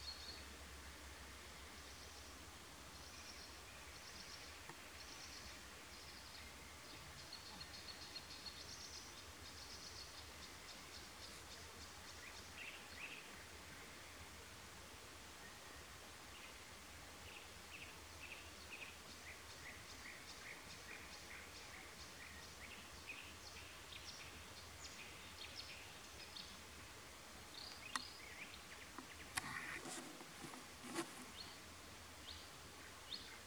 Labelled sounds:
Marsh Warbler (Acrocephalus palustris)
- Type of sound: song